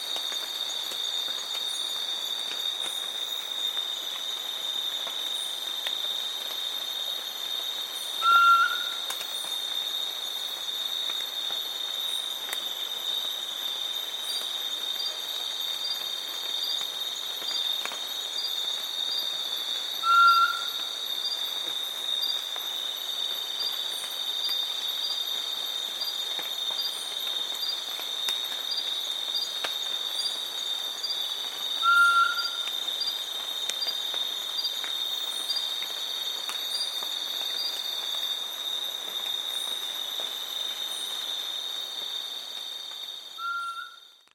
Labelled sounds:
Sulawesi Scops Owl (Otus manadensis)
- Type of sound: call